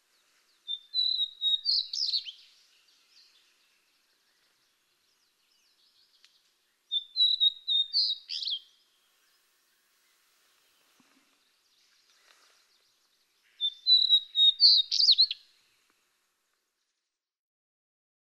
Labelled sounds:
White-bellied Redstart (Luscinia phaenicuroides)
- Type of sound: song